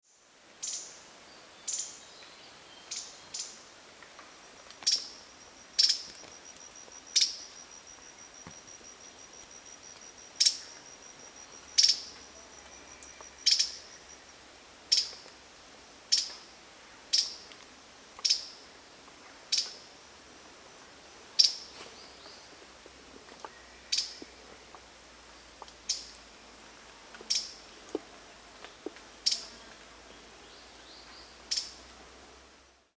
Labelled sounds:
Grey-bellied Tesia (Tesia cyaniventer)
- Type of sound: call
- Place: Dosdewa Forest Trail, Karimganj, Assam, India
- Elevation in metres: 80
- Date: 2018-12-28 10:00